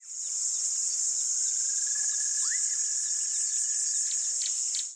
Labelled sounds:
Scaly-throated Honeyguide (Indicator variegatus)
- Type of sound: song
- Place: Mwea NR, Embu County, Kenya
- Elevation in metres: 1000
- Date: 2022-05-14 12:00